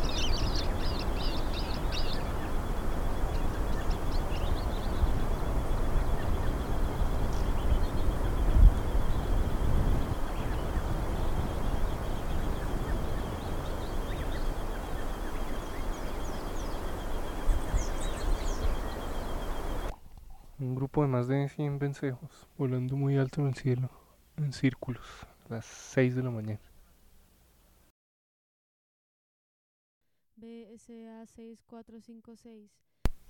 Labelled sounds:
White-collared Swift (Streptoprocne zonaris)